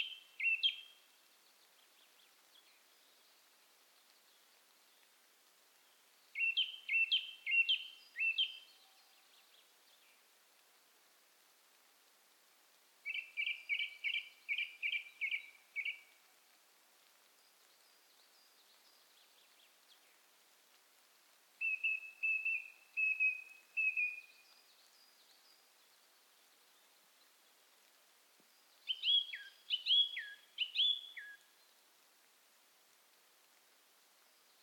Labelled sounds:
Song Thrush (Turdus philomelos)
- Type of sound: song